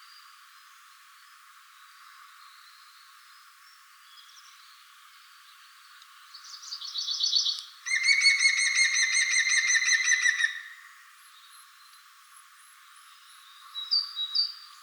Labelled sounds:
European Green Woodpecker (Picus viridis)
- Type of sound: song